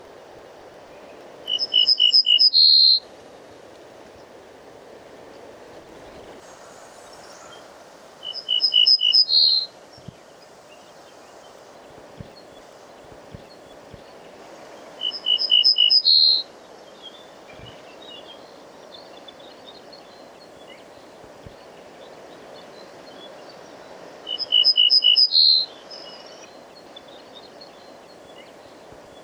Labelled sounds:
Ortolan Bunting (Emberiza hortulana)
- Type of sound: song
- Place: Mazeuil, Vienne, Nouvelle-Aquitaine, France
- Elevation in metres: 110
- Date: 2021-05-12 09:00